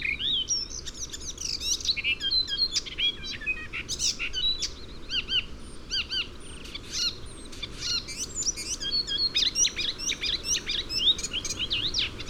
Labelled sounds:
Icterine Warbler (Hippolais icterina)
- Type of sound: song